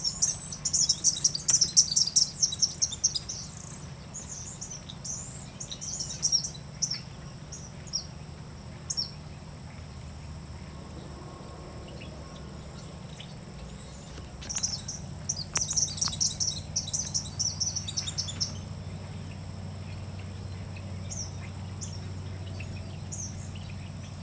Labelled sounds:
Eastern Kingbird (Tyrannus tyrannus)